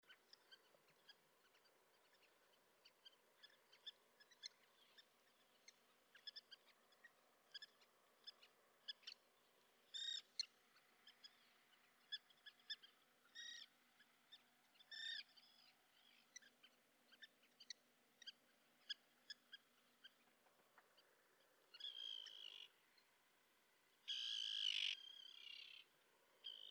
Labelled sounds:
Common Tern (Sterna hirundo)
- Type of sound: call
- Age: adult
- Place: Chong Ming Dong Tan NR, China
- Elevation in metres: 0
- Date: 2019-06-19 15:23
- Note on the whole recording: 觅食群